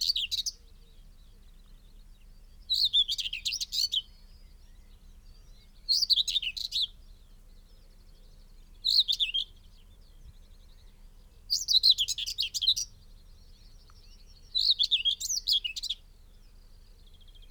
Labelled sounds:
Common Whitethroat (Curruca communis)
- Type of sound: song